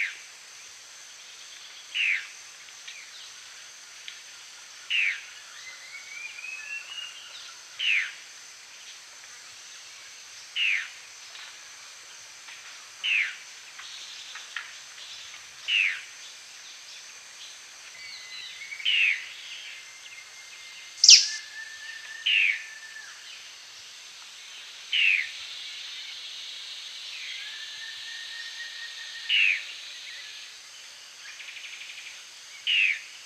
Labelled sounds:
Dusky-throated Antshrike (Thamnomanes ardesiacus)
- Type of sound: call